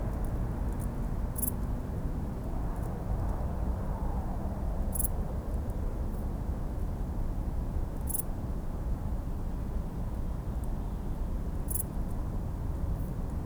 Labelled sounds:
Dark Bush-cricket (Pholidoptera griseoaptera)
- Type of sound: calling song
- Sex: male
- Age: adult
- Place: Botanicheskiy sad (near Cheboksary), Gorod Cheboksary, Chuvashia, Russian Federation
- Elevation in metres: 180
- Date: 2023-09-23 19:30